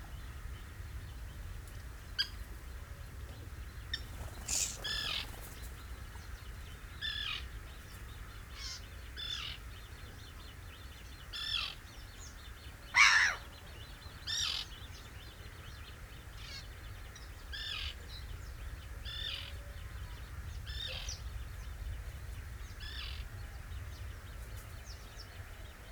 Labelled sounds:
Common Tern (Sterna hirundo)